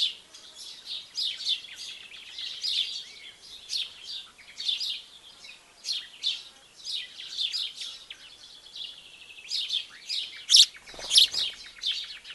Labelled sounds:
House Sparrow (Passer domesticus)